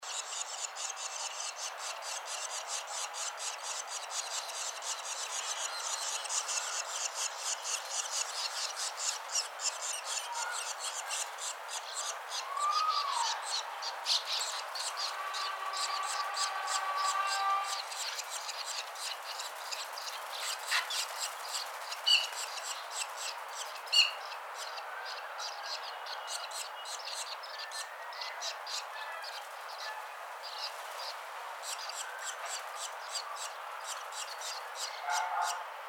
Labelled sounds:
Chestnut-collared Swallow (Petrochelidon rufocollaris)
- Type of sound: flight call
- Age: adult
- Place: Lambayeque, Lambayeque dept., Peru
- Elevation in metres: 20
- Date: 2010-06-16 16:55
- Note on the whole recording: Adults bringing food to begging, nearly-fledged young at nesting colony. This was within town, so there is traffic noise. Nests were on underside of derelict building roof